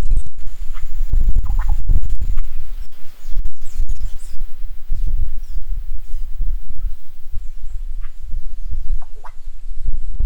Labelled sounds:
Chestnut-headed Oropendola (Psarocolius wagleri)
- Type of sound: song